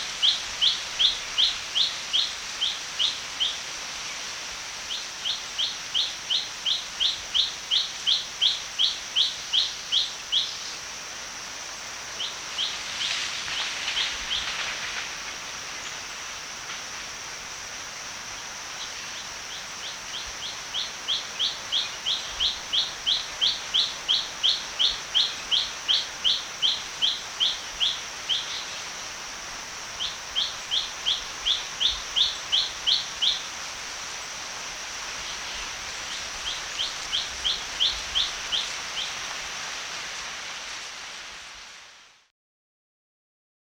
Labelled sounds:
Little Spiderhunter (Arachnothera longirostra)
- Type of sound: song